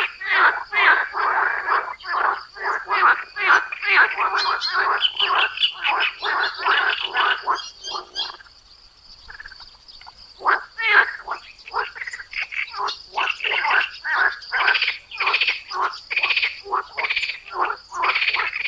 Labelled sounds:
Great Reed Warbler (Acrocephalus arundinaceus)
- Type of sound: song